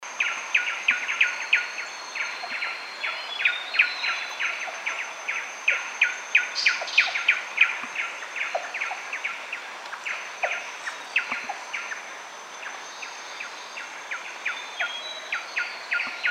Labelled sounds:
Pin-striped Tit-Babbler (Mixornis gularis)
- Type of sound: song
- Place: Base of Old road to Fraser's Hill. The Gap, Pahang, Malaysia
- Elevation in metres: 850
- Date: 2019-02-28 08:22